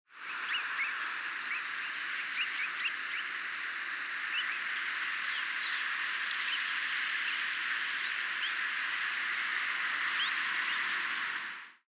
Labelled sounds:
Great Rosefinch (Carpodacus rubicilla)
- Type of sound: call
- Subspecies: severtzovi
- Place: Yushu airport area, Qinghai, China
- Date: 2019-07-12 14:00